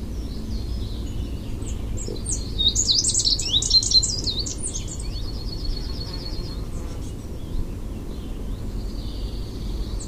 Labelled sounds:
Rock Bunting (Emberiza cia)
- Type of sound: song